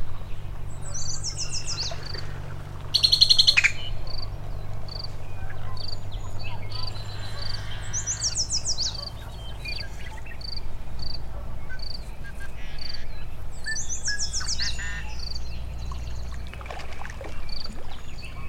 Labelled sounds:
Great-tailed Grackle (Quiscalus mexicanus)
- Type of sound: song